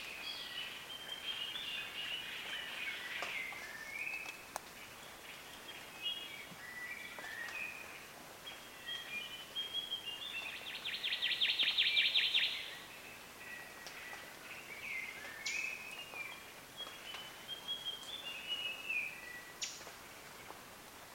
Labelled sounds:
Evergreen Forest Warbler (Bradypterus lopezi)
- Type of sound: song